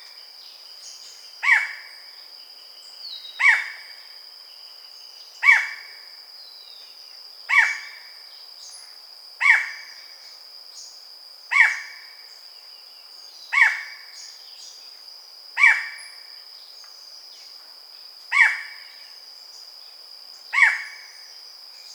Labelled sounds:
Barred Forest Falcon (Micrastur ruficollis)
- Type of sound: call